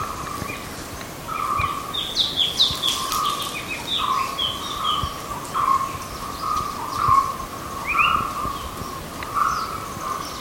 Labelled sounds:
Yellow-browed Bulbul (Acritillas indica)
- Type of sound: call
- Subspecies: icterica
- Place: Kumbharoshi, Pratapgad, India
- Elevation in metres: 750
- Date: 2011-03-19 09:19